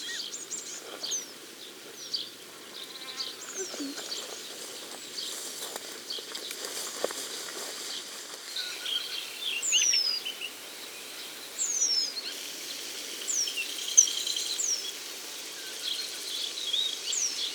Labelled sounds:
White-crowned Penduline Tit (Remiz coronatus)
- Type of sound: call
- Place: Ivolginsky District, Buryatiya Republits, Russian Federation
- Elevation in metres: 500
- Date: 2019-06-24 06:00